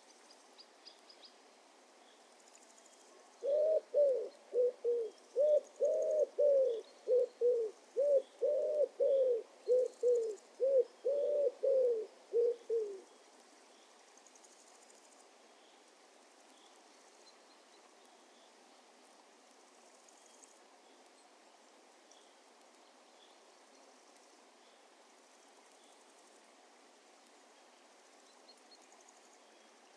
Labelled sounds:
Common Wood Pigeon (Columba palumbus)
- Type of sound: song